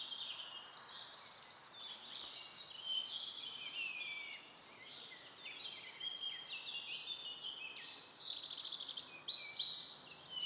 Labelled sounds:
Collared Flycatcher (Ficedula albicollis)